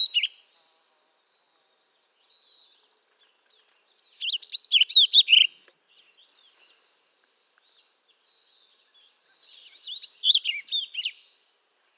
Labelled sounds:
Warbling Vireo (Vireo gilvus)
- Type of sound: song